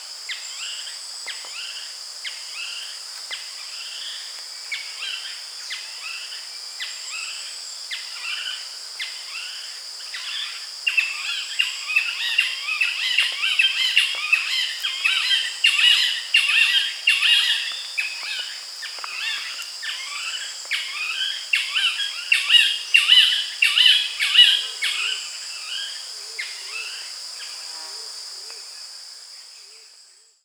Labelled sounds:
Cinnamon-banded Kingfisher (Todiramphus australasia)
- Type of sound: call, song
- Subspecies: australasia
- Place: Sumba - forest patch km 51, Indonesia
- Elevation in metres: 650
- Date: 2016-04-22 16:00